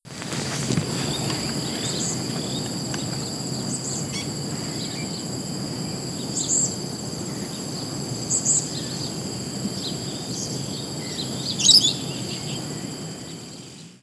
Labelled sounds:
Blue-crowned Hanging Parrot (Loriculus galgulus)
- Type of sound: call
- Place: Central Catchment Nature Reserve, Singapore
- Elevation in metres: 60
- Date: 2015-05-18 08:05